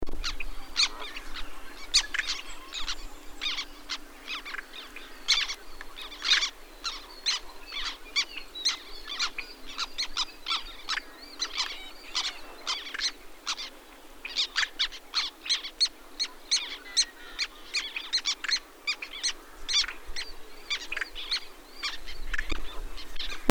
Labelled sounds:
Black Tern (Chlidonias niger)
- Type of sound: km south of Fishing Lake, SK call, calls in flight
- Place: Canada
- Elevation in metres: 3
- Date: 2013-06-04 19:07